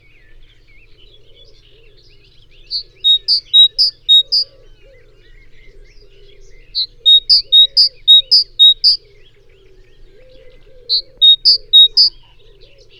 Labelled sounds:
Great Tit (Parus major)
- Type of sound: song
- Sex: male
- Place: Ryedale District (near Helperthorpe), North Yorkshire, England, United Kingdom
- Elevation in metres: 80
- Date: 2009-05-16 04:46